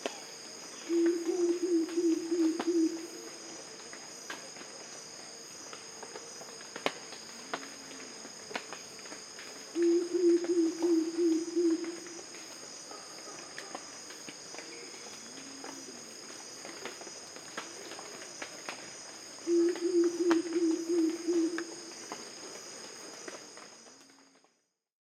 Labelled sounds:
Spectacled Imperial Pigeon (Ducula perspicillata)
- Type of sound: song